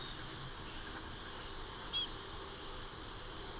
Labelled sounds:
Rose-breasted Grosbeak (Pheucticus ludovicianus)
- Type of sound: nocturnal flight call
- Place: Elkins Park, PA, United States
- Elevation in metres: 60
- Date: 2023-09-21 04:00